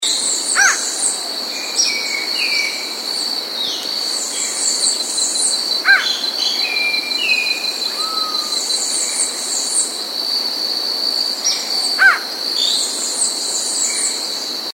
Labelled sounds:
Lined Antshrike (Thamnophilus tenuepunctatus)
- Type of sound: call
- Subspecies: tenuifasciatus
- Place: Pacto Sumaco road, Napo, Ecuador
- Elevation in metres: 1350
- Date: 2001-08-26 06:30